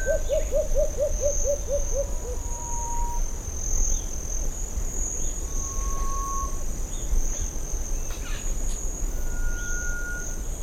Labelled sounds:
Palau Fruit Dove (Ptilinopus pelewensis)
- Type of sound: song